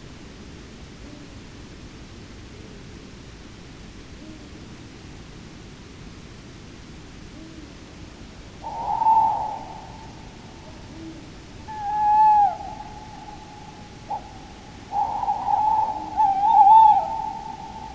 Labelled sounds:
Tawny Owl (Strix aluco)
- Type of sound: song